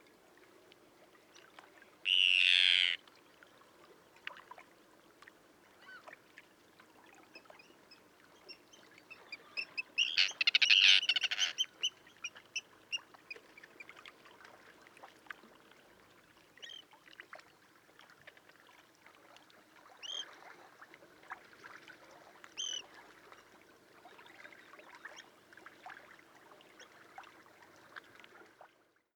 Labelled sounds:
Arctic Tern (Sterna paradisaea)